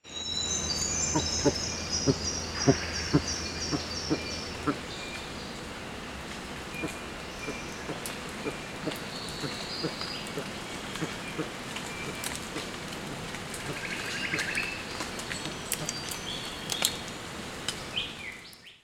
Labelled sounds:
Australian Brushturkey (Alectura lathami)
- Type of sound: call
- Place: Mount Hypipamee NP, Atherton Tableland Qld, Australia
- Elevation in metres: 1000
- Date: 2013-11-07 08:30